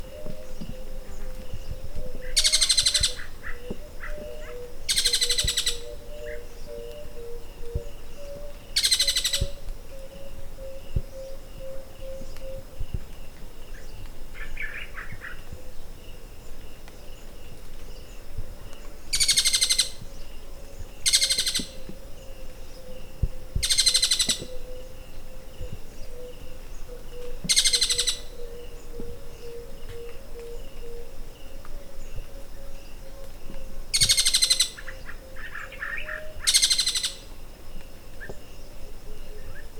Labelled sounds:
Grey-headed Kingfisher (Halcyon leucocephala)
- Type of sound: call
- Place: Abu, Formosa, Bijagós Archipelago, Guinea-Bissau
- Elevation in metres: 10
- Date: 2018-12-03 07:30